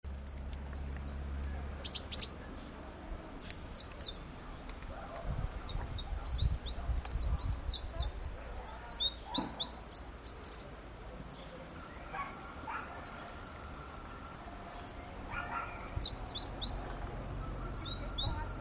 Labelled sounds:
Great Tit (Parus major)
- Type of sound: song
- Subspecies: major
- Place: Toky, Pidvolochys'kyi district, Ternopil's'ka oblast, Ukraine
- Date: 2013-09-03